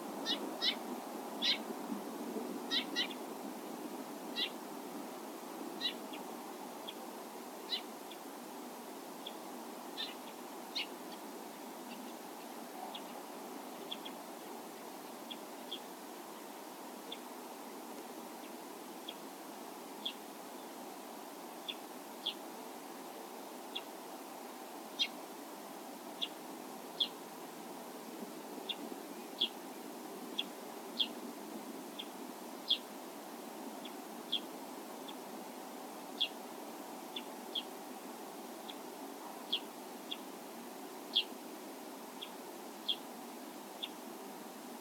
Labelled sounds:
Eurasian Tree Sparrow (Passer montanus)